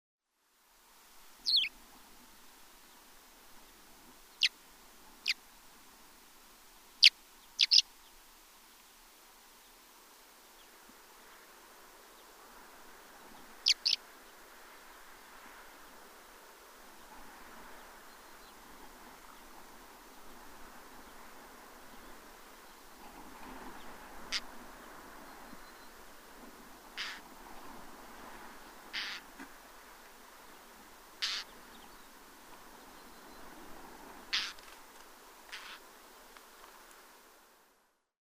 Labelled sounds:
Pied Wheatear (Oenanthe pleschanka)
- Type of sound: call
- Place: Sharyn canyon, Kazakhstan
- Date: 2023-05-19 12:30